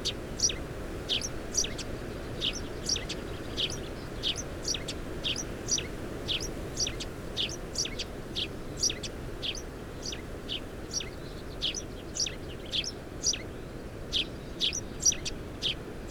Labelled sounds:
Eurasian Tree Sparrow (Passer montanus)
- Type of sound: song